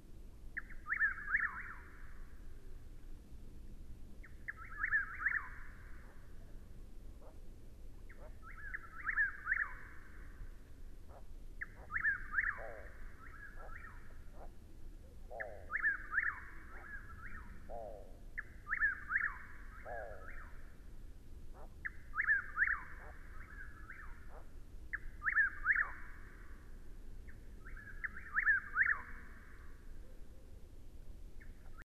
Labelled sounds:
Chuck-will's-widow (Antrostomus carolinensis)